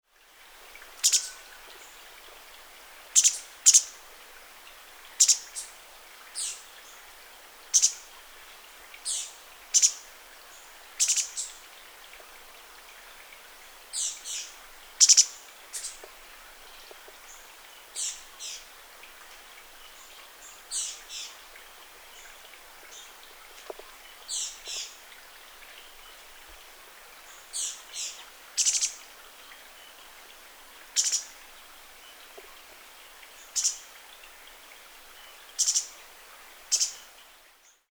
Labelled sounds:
Star-throated Antwren (Rhopias gularis)
- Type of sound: alarm call, call
- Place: Trilha do Portal do Céu, Patrimonio da Penha-ES, Espírito Santo, Brazil
- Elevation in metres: 850
- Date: 2020-05-09 10:30